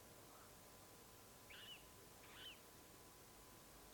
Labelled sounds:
Water Rail (Rallus aquaticus)
- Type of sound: nocturnal flight call
- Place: Dompierre-sur-Yon, Vendée, Pays de la Loire, France
- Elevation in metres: 60
- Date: 2021-04-09 01:08